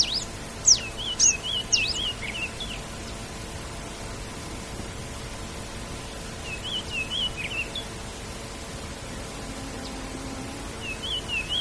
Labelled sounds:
Rusty-browed Warbling Finch (Microspingus erythrophrys)
- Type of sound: dawn song